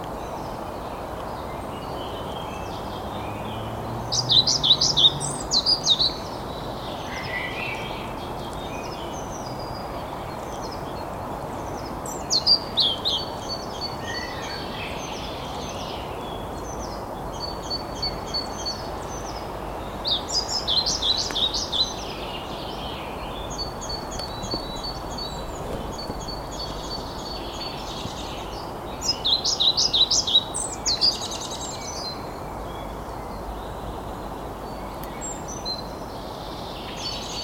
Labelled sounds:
European Pied Flycatcher (Ficedula hypoleuca)
- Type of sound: song